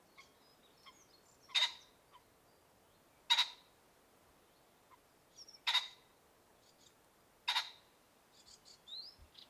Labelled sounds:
Common Pheasant (Phasianus colchicus)
- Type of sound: alarm call, song
- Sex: male
- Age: adult
- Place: Port-le-Grand, Somme, Hauts-de-France, France
- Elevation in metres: 10
- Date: 2020-04-09 19:43